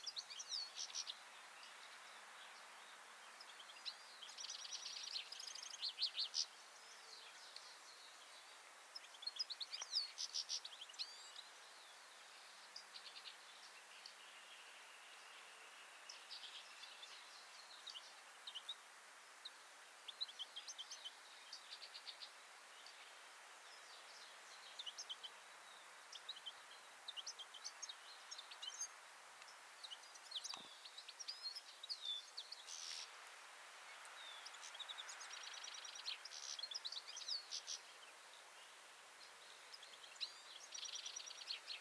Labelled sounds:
European Goldfinch (Carduelis carduelis)
- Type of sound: song